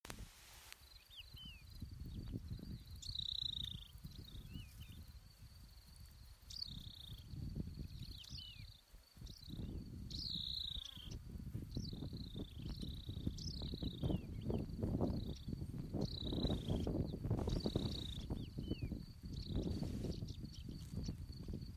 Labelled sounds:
Streaked Scrub Warbler (Scotocerca inquieta)
- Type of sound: song
- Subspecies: theresae
- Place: dakla, Morocco
- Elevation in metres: 60
- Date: 2019-03-01 04:30